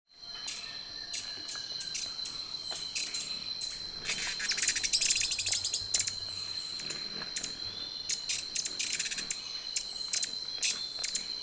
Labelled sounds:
Blue-fronted Lancebill (Doryfera johannae)
- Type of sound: call
- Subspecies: johannae
- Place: Wildsumaco, 5km NW Guagua Sumaco, Napo, Ecuador
- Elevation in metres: 1450
- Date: 2011-02-23 8:30
- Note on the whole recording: Made during an aggressive interaction between two individuals coming to a bush with many flowers. I've heard no other recordings of this vocalization (natural)